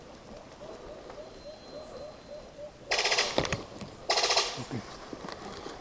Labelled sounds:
Brown Sicklebill (Epimachus meyeri)
- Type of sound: call
- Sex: male
- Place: Rondon Ridge, Mount Hagen, Dei District, Western Highlands Province, Papua New Guinea
- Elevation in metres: 2300
- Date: 2016-07-31 07:30
- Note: The typical machine gun chatter, hard to record as it is given so sporadically